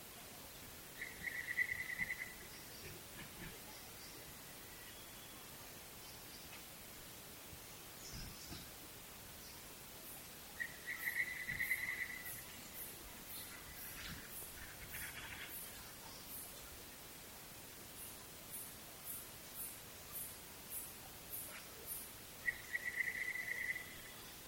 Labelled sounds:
Golden Babbler (Cyanoderma chrysaeum)
- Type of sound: song
- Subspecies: frigidum
- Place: Mount Kerinci, West Sumatra, Sumatra, Indonesia
- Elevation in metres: 2100
- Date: 2015-02-26 15:30